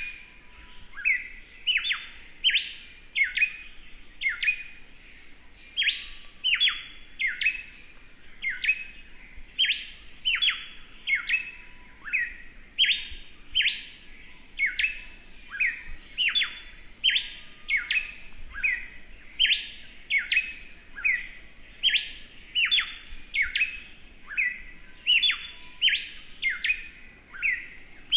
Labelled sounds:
Morningbird (Pachycephala tenebrosa)
- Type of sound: song